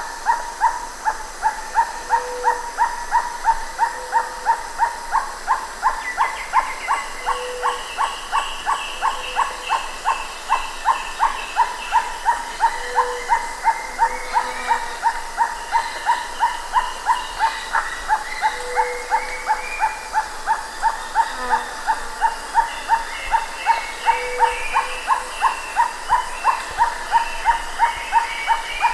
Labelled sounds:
Black-throated Toucanet (Aulacorhynchus atrogularis)
- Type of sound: canto